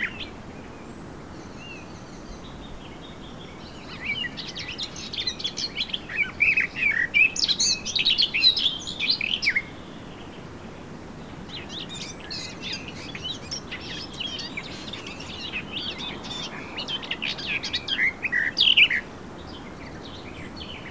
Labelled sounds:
Eurasian Blackcap (Sylvia atricapilla)
- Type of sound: song